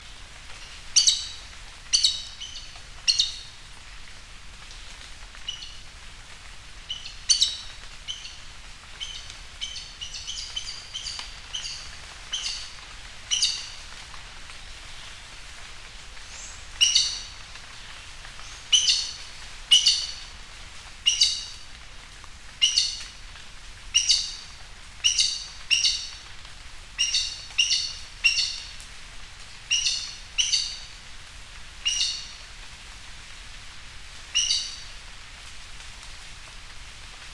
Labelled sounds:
Black-necked Aracari (Pteroglossus aracari)